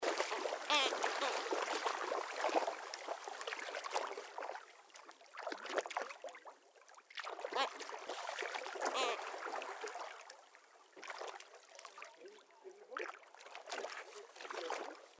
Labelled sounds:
Black Petrel (Procellaria parkinsoni)
- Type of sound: call
- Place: Hauraki Gulf, Auckland, New Zealand
- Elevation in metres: -50
- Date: 2015-11-26 10:30